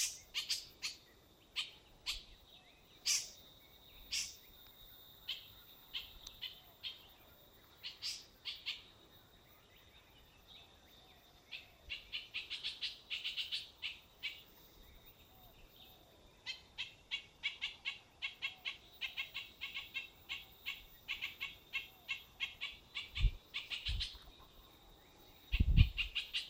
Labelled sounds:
Puff-throated Bulbul (Alophoixus pallidus)